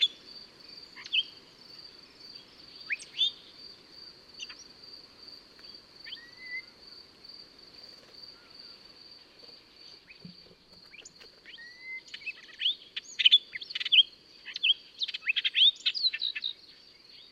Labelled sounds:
Hooded Oriole (Icterus cucullatus)
- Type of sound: dawn song